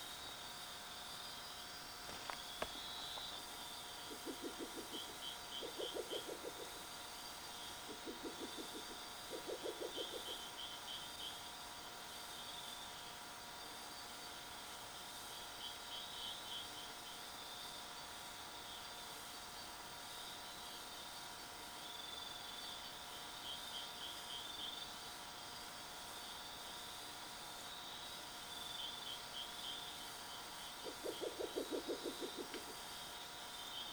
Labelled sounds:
Spectacled Owl (Pulsatrix perspicillata)
- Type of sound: song